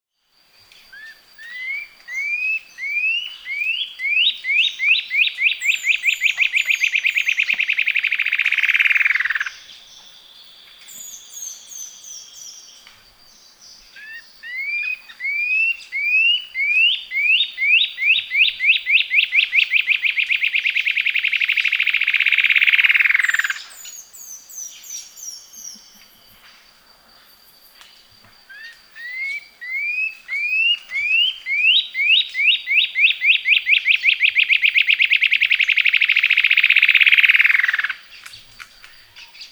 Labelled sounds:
Cinereous Antshrike (Thamnomanes caesius)
- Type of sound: song
- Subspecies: hoffmannsi
- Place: Cristalino Jungle Lodge, MT, Brazil
- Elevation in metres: 200
- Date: 2011-08-22 9:20
- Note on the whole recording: In response to playback. In understory flock